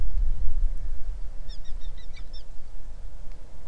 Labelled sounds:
Eurasian Hobby (Falco subbuteo)
- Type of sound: call
- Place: Vains, Manche, Normandy, France
- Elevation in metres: 10
- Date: 2022-09-15 12:30